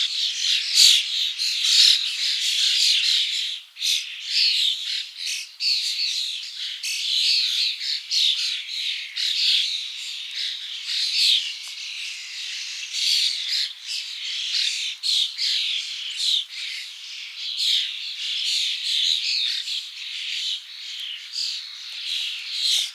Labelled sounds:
Common Starling (Sturnus vulgaris)